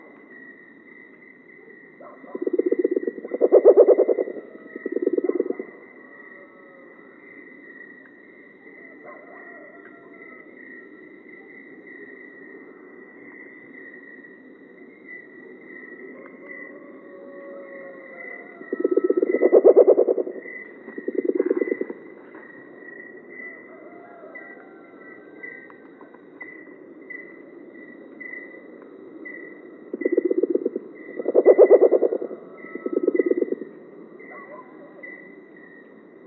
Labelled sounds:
Spectacled Owl (Pulsatrix perspicillata)
- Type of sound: call
- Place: Linhares, Linhares, Espírito Santo, Brazil
- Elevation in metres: 60
- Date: 2017-03-20 04:00